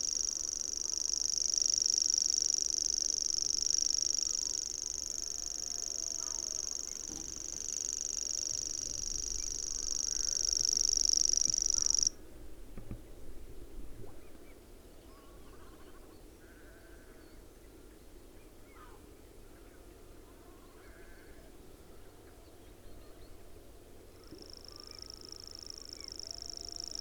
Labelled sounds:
Common Grasshopper Warbler (Locustella naevia)
- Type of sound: song